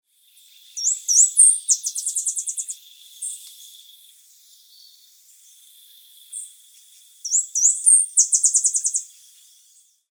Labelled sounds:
Saffron-billed Sparrow (Arremon flavirostris)
- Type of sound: song
- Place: Reserva Biologica Itaipu, Alto Parana, Paraguay
- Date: 2000-05-14